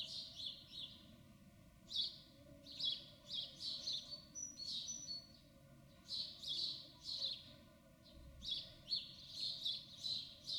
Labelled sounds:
House Sparrow (Passer domesticus)